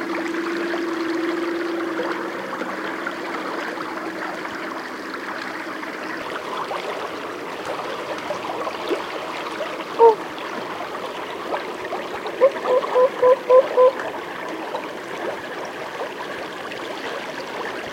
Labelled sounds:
Whooper Swan (Cygnus cygnus)
- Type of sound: call